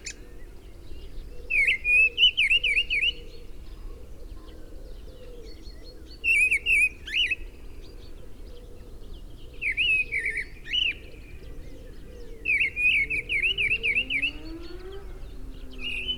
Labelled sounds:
Mistle Thrush (Turdus viscivorus)
- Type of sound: song